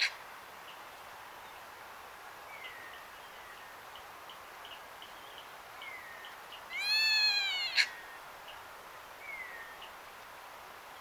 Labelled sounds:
Strong-billed Woodcreeper (Xiphocolaptes promeropirhynchus)
- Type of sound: call, song
- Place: Comarapa (near Quebrada), Manuel María Caballero, Departamento de Santa Cruz, Bolivia
- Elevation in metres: 1150
- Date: 2022-08-06 06:34
- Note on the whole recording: It was about 250m away, we used once a playback of XC510525